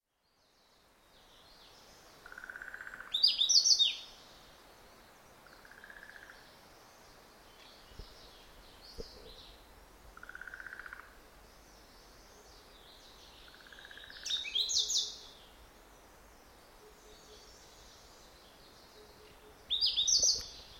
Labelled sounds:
Martens's Warbler (Phylloscopus omeiensis)
- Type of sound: song
- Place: Longcangou, Ya'an, Sichuan, China
- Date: 2015-05-24 11:00
- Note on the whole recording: Singing by track on descent - c1700m approx. Seen quite well